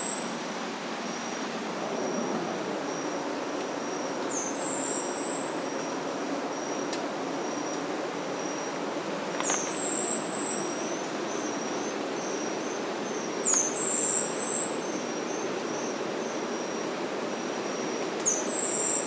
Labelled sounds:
Orange-billed Sparrow (Arremon aurantiirostris)
- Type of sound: song